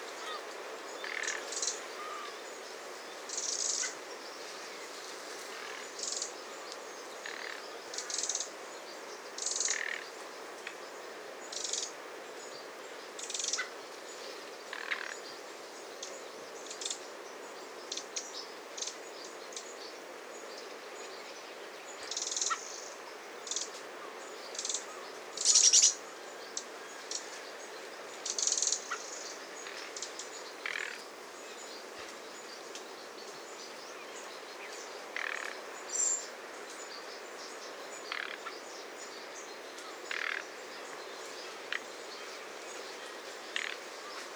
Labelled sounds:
Common Nightingale (Luscinia megarhynchos)
- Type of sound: call